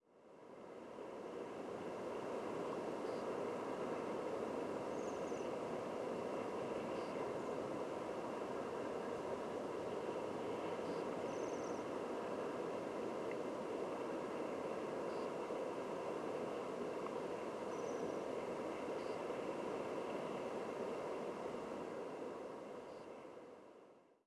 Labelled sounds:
Bohemian Waxwing (Bombycilla garrulus)
- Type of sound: nocturnal flight call
- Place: Landsort, Nynäshamn Municipality, Stockholms län, Sweden
- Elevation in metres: 10
- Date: 2023-04-27 22:00